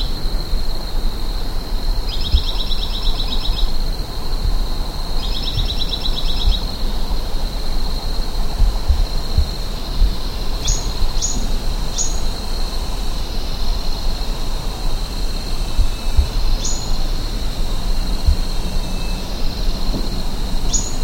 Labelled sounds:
Fork-tailed Sunbird (Aethopyga christinae)
- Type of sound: song